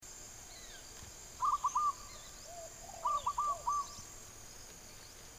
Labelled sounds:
Zebra Dove (Geopelia striata)
- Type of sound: song
- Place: Sorng Rokavorn Community Forest, Oddar Meanchey Province, Cambodia
- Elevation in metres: 60
- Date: 2010-11-27 06:40